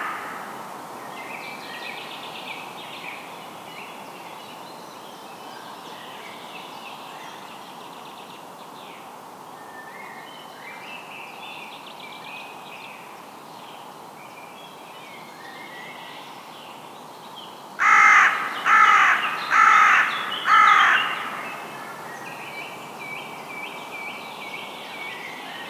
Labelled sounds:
Carrion Crow (Corvus corone)
- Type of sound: call